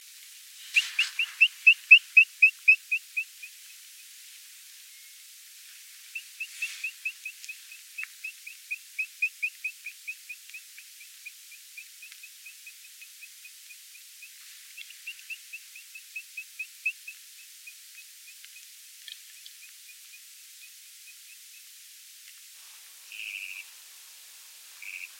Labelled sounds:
Eurasian Dotterel (Charadrius morinellus)
- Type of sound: song
- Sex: female
- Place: Devdisfjellet, Norway
- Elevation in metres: 700
- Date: 2017-06-16 12:00
- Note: Several birds together